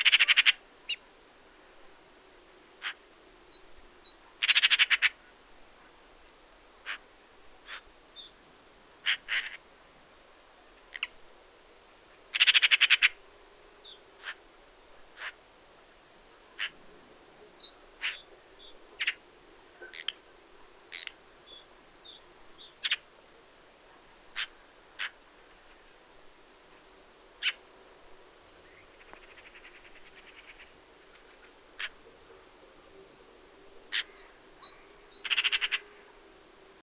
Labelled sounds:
Eurasian Magpie (Pica pica)
- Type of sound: alarm call